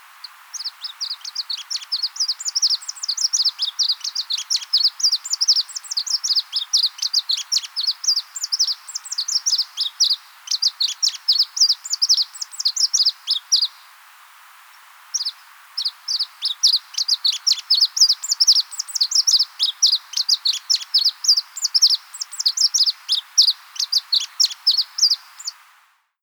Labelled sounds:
Glossy Flowerpiercer (Diglossa lafresnayii)
- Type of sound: song
- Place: Provincia de Napo, Ecuador
- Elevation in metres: 3700
- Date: 2017-09-19 10:00
- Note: same ind. as XC386873